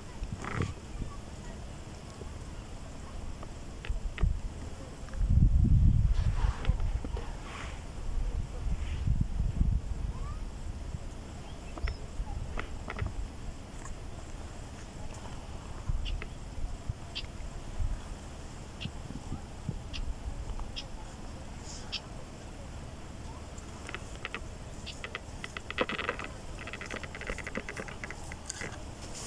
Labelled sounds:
Eurasian Reed Warbler (Acrocephalus scirpaceus)